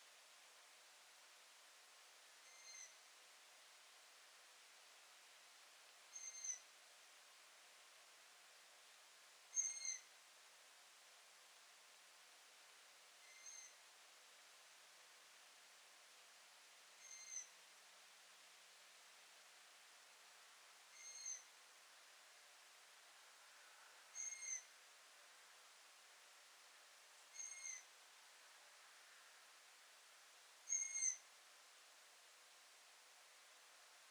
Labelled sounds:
Long-eared Owl (Asio otus)
- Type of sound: call